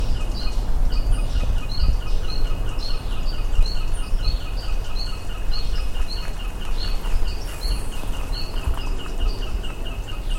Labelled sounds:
El Oro Tapaculo (Scytalopus robbinsi)
- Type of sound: song
- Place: Buenaventura Reserve, El Oro, Ecuador
- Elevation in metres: 1100
- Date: 2012-08-18 11:00